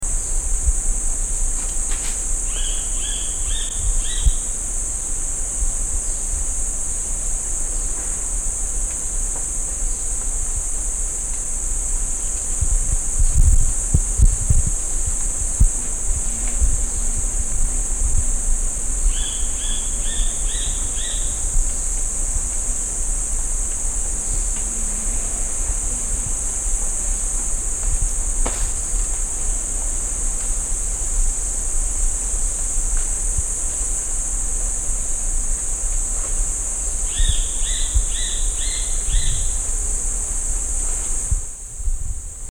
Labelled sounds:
Roadside Hawk (Rupornis magnirostris)
- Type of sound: call
- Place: Rio Palenque, Patricia Pilar, Pichincha, Ecuador
- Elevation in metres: 250
- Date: 2005-04-24 17:00